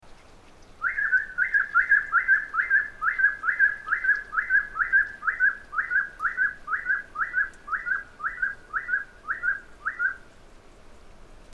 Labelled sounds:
Stripe-faced Wood Quail (Odontophorus balliviani)
- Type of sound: song
- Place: San Luis, Abra Malaga, Cusco dept., Peru
- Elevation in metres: 3000
- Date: 2011-03-24 10:40